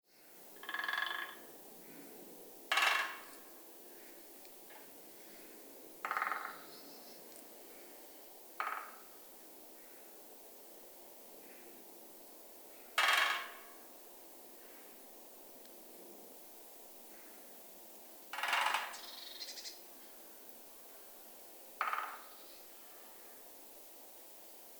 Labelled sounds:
Great Spotted Woodpecker (Dendrocopos major)
- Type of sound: drumming
- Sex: male
- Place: Hosbjor, Ringsaker, County of Hedmark, Norway
- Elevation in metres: 450
- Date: 2013-04-03 16:30
- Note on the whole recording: Typical drumming at early spring- hard and fast drumming at the ending between two rival woodpeckers